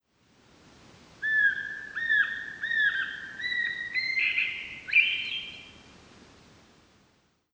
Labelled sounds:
Eurasian Pygmy Owl (Glaucidium passerinum)
- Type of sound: song
- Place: Överrödå, Umeå, Västerbottens län, Sweden
- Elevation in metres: 280
- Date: 2021-10-11 05:30